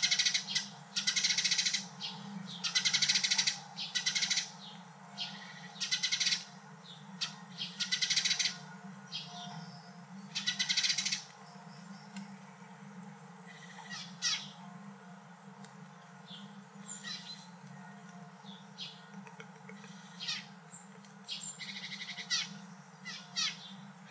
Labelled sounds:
Eurasian Tree Sparrow (Passer montanus)